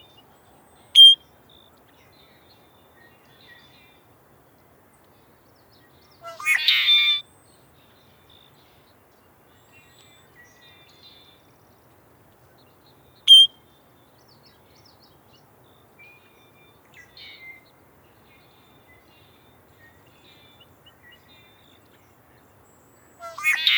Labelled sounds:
Red-winged Blackbird (Agelaius phoeniceus)